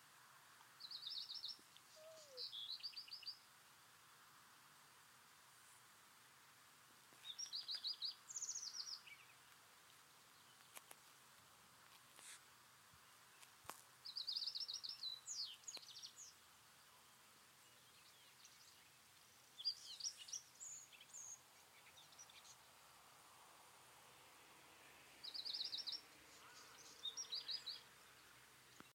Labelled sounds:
Common Redstart (Phoenicurus phoenicurus)